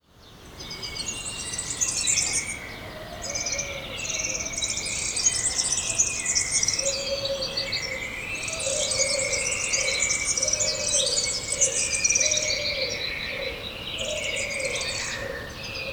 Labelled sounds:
European Serin (Serinus serinus)
- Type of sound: song
- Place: Santa Maria, Mato Santo Espírito(near Tavira), Tavira, Faro, Portugal
- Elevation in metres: 30
- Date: 2020-03-12 07:27